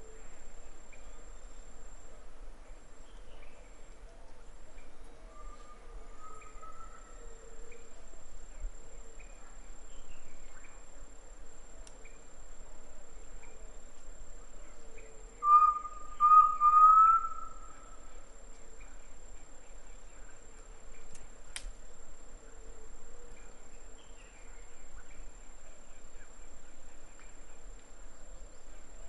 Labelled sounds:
Undulated Tinamou (Crypturellus undulatus)
- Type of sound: song